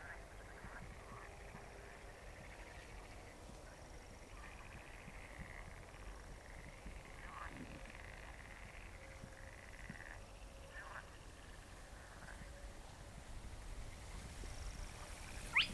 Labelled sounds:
Spotted Crake (Porzana porzana)
- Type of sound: song